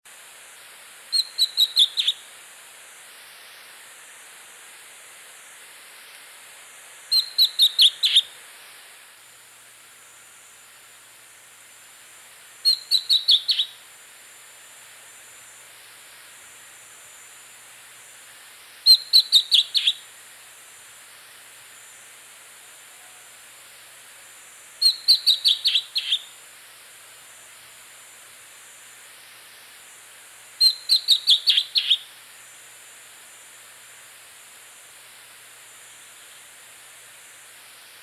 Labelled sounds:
Bertoni's Antbird (Drymophila rubricollis)